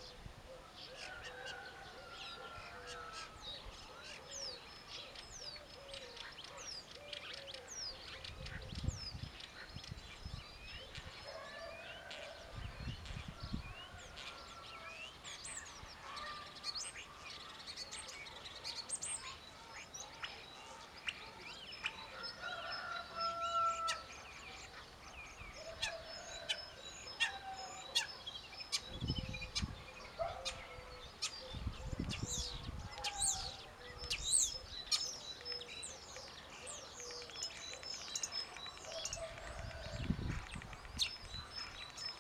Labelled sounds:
Common Starling (Sturnus vulgaris)
- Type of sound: song